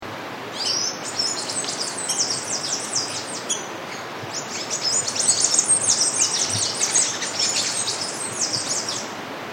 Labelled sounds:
Palm Tanager (Thraupis palmarum)
- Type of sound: call, song
- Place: Río Macuñucú, Amboró NP, Santa Cruz, Bolivia
- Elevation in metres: 400
- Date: 1996-09-26 6:38